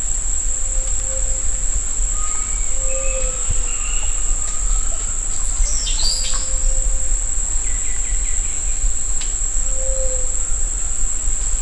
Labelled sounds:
Band-tailed Oropendola (Cacicus latirostris)
- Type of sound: call?